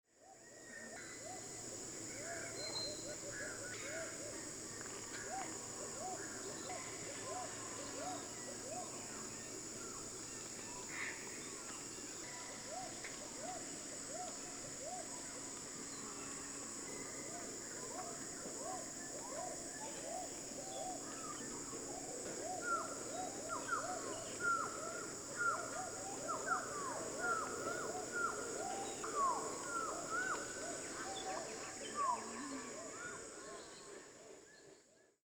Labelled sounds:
Great Cuckoo-Dove (Reinwardtoena reinwardti)
- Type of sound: song
- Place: Waigeo, Raja Ampat Islands, West Papua, Indonesia
- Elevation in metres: 750
- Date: 2014-12-29 10:03